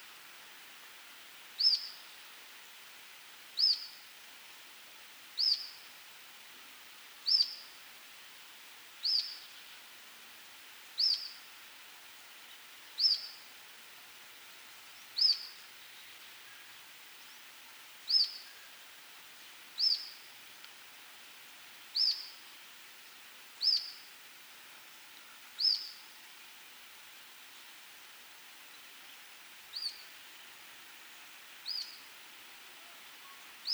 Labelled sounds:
Rough-legged Tyrannulet (Phyllomyias burmeisteri)
- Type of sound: call